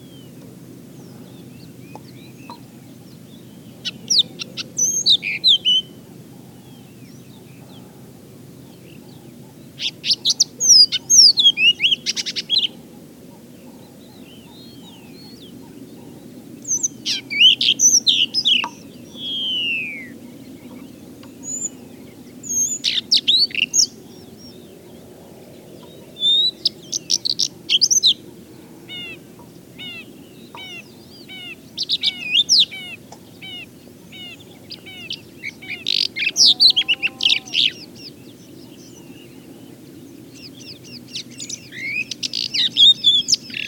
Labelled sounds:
Sabota Lark (Calendulauda sabota)
- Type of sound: song